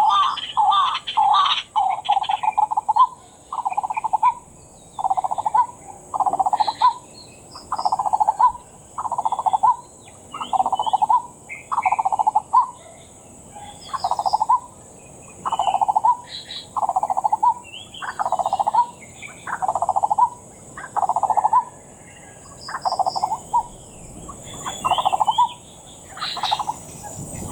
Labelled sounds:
White-breasted Waterhen (Amaurornis phoenicurus)